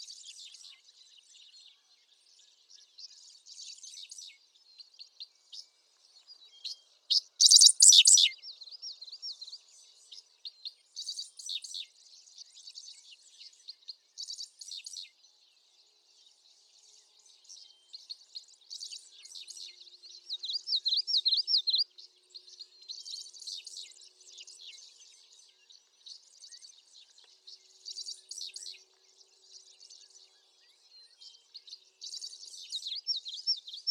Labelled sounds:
Dickcissel (Spiza americana)
- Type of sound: song